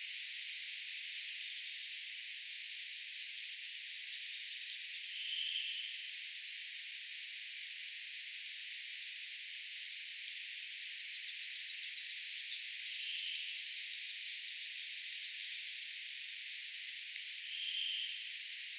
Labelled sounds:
Brambling (Fringilla montifringilla)
- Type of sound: call